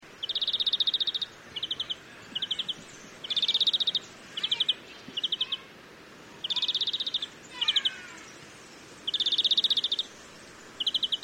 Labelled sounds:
European Greenfinch (Chloris chloris)
- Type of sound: call, song
- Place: Albatàrrec, Lleida, Catalonia, Spain
- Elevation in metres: 150
- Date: 2016-03-27 18:52